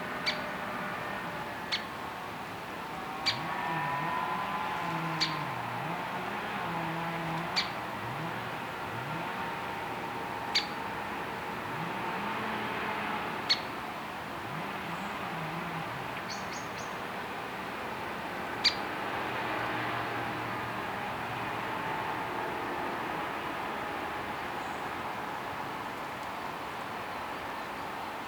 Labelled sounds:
Great Spotted Woodpecker (Dendrocopos major)
- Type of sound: call